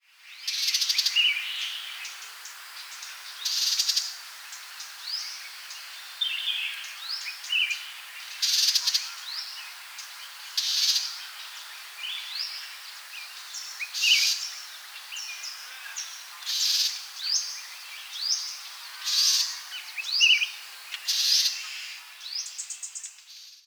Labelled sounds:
Black-crested Bulbul (Rubigula flaviventris)
- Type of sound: song
- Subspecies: xanthops
- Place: Satthwadaw, Yangon Region, Myanmar
- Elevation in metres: 40
- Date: 2019-01-26 08:00